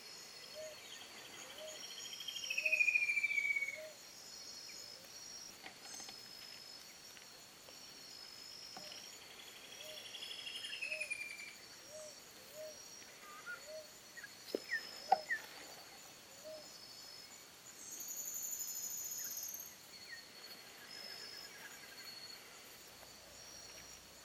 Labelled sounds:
Straight-billed Woodcreeper (Dendroplex picus)
- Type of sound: song
- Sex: male
- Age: adult
- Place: Foz do rio Sucupira, Porto Franco, Maranhão, Brazil
- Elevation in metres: 140
- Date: 2022-12-06 6:52
- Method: in the hand